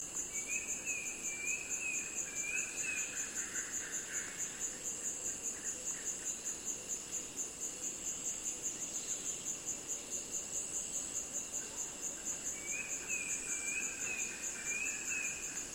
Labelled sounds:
Klaas's Cuckoo (Chrysococcyx klaas)
- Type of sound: song
- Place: Parc National du Banco, Ivory Coast
- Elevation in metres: 30
- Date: 2016-12-19 11:45